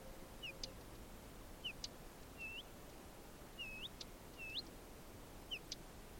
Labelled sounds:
Whinchat (Saxicola rubetra)
- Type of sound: alarm call
- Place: Geltsdale RSPB Reserve, Cumbria, England, United Kingdom
- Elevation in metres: 280
- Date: 2014-06-25 16:00
- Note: Male incorporating ascending notes repeatedly. These notes do not feature in other xeno-canto recordings